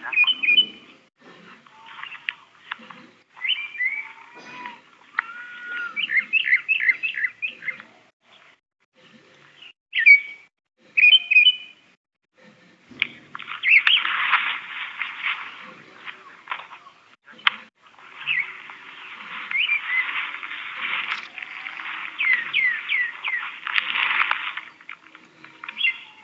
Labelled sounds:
Black Thrush (Turdus infuscatus)
- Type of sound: song